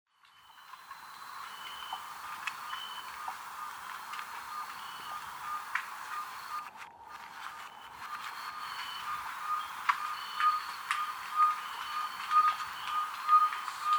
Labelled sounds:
Cloud-forest Pygmy Owl (Glaucidium nubicola)
- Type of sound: song
- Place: Reserva Las Tangaras, Mindo, Pichincha, Ecuador
- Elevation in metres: 1400
- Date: 2013-12-14 05:10
- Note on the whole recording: Habitat: riparian, secondary forest